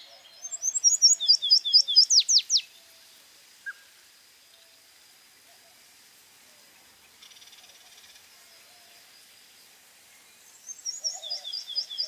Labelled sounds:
Morelet's Seedeater (Sporophila morelleti)
- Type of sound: song